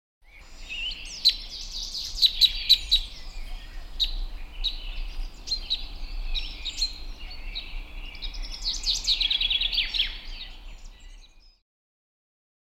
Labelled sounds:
Red Crossbill (Loxia curvirostra)
- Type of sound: flight call
- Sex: female
- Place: Gmina Lipowiec Kościelny (near Lipowiec Kościelny), mławski, mazowieckie, Poland
- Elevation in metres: 140
- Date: 2017-03-23 06:30